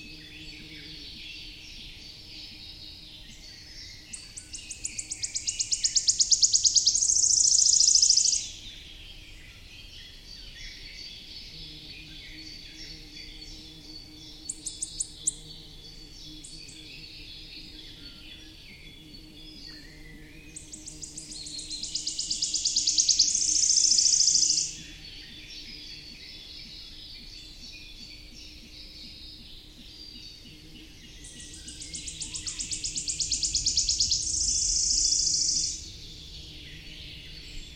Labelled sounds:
Wood Warbler (Phylloscopus sibilatrix)
- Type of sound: song